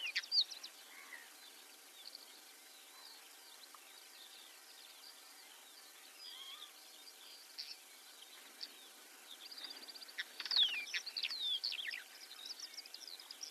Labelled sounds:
Northern Wheatear (Oenanthe oenanthe)
- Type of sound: song